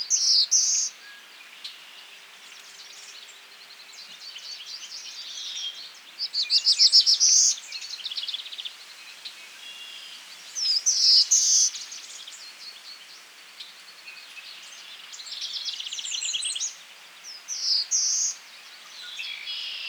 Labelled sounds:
Black-throated Blue Warbler (Setophaga caerulescens)